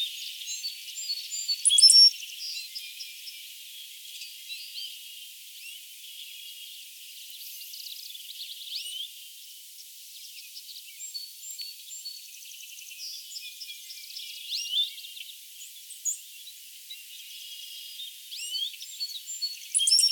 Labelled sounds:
Brown-headed Cowbird (Molothrus ater)